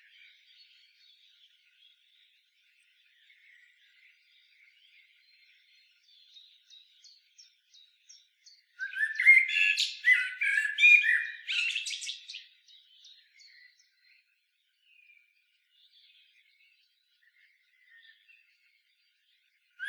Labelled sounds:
Common Blackbird (Turdus merula)
- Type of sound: song